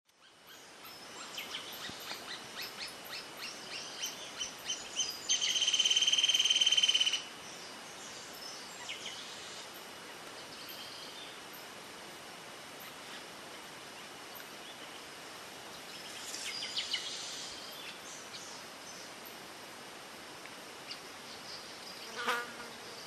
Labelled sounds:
Streak-headed Woodcreeper (Lepidocolaptes souleyetii)
- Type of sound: call, song
- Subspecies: souleyetii
- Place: Reserva Natural La Ceiba (Zapotillo - Loja) El Oro de Pilares, Ecuador
- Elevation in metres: 380
- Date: 2015-04-29 08:00